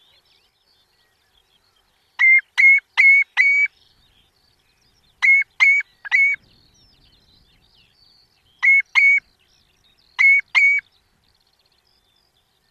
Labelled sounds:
Common Redshank (Tringa totanus)